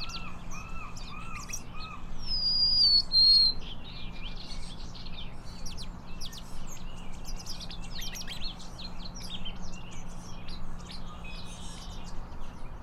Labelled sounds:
Golden-crowned Sparrow (Zonotrichia atricapilla)
- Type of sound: song